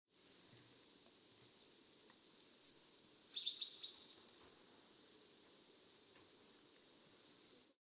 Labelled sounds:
White-throated Redstart (Phoenicurus schisticeps)
- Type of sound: call
- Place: Forested valley around Dulan, Qinghai, China
- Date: 2019-07-08 09:00
- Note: Begging calls of nestlings